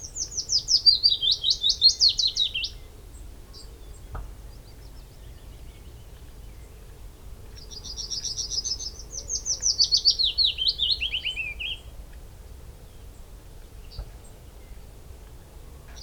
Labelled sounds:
Willow Warbler (Phylloscopus trochilus)
- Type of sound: song